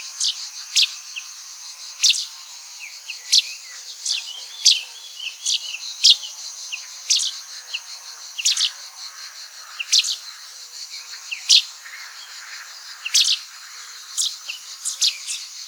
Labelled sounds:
Common Chaffinch (Fringilla coelebs)